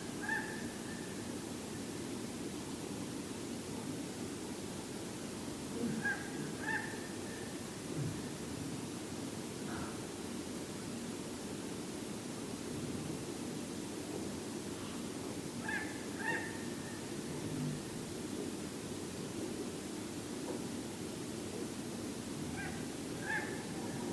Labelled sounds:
Tawny Owl (Strix aluco)
- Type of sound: call